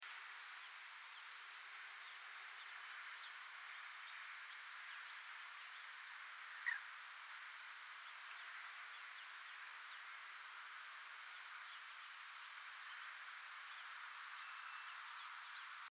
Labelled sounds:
Common Nightingale (Luscinia megarhynchos)
- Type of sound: call
- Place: Altach, Feldkirch, Vorarlberg, Austria
- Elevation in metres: 420
- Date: 2020-04-22
- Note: constant frequency calls at 4,1 kHz, see XC615940